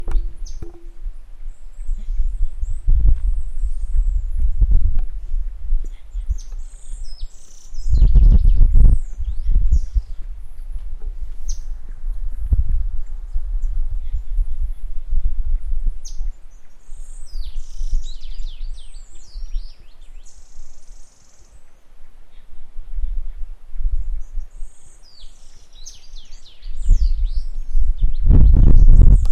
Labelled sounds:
Mountain Wren (Troglodytes solstitialis)
- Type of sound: song
- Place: Angostura, Antioquia, Colombia
- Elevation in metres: 2700
- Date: 2016-04-14 07:30